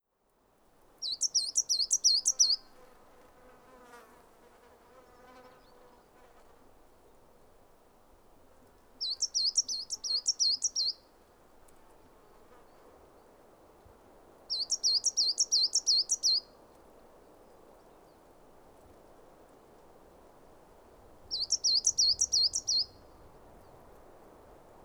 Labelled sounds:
Coal Tit (Periparus ater)
- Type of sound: song
- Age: adult
- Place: Comarca Vaqueira (near El Rebollo), Asturias, Principado de Asturias, Spain
- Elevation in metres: 1000
- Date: 2023-04-17 18:15
- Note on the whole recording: Feeding in a P. sylvestris